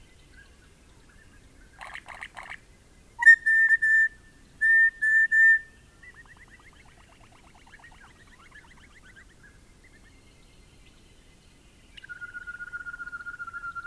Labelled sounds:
Spiny-cheeked Honeyeater (Acanthagenys rufogularis)
- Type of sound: dawn song